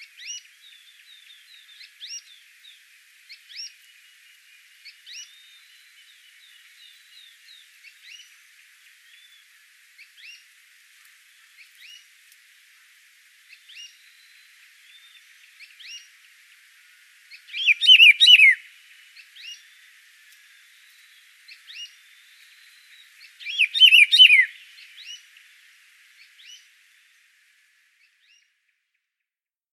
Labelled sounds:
Rufous-browed Peppershrike (Cyclarhis gujanensis)
- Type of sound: song